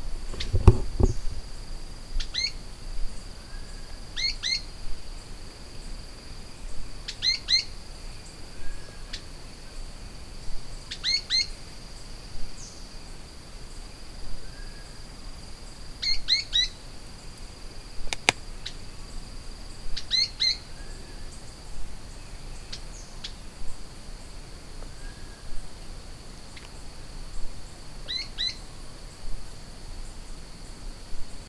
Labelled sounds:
Azara's Spinetail (Synallaxis azarae)
- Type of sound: song